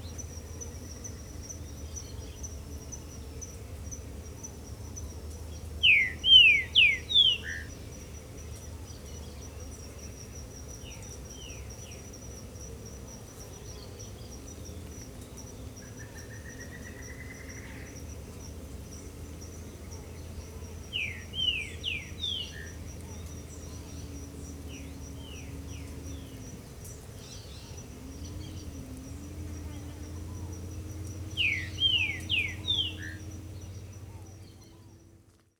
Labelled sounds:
Green-winged Saltator (Saltator similis)
- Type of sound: song